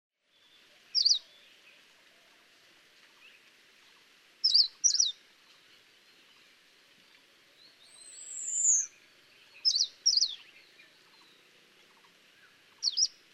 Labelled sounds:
Hume's Leaf Warbler (Phylloscopus humei)